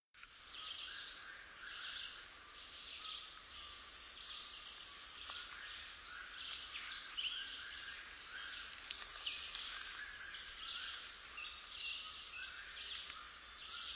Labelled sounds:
Versicolored Emerald (Chrysuronia versicolor)
- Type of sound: song
- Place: Horto Florestal, Ubatuba, São Paulo, Brazil
- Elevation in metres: 20
- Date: 2016-12-30 06:27
- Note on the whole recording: Indivíduo pousado sobre um pequeno galho exposto , à cerca de 3 metros de altura , numa capoeira na borda de uma antiga plantação de jussara (Euterpe sp.) , que está em processo de regeneração e já tem porte de mata secundária. A ave vocalizava espontaneamente , sem o uso de playback , logo nas primeiras horas do amanhecer , quando o dia ainda estava bem escuro